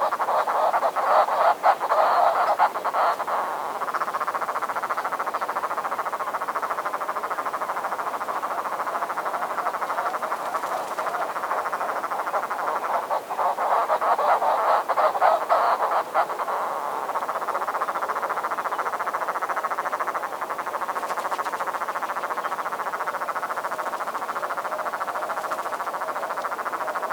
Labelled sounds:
Broad-billed Prion (Pachyptila vittata)
- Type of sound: song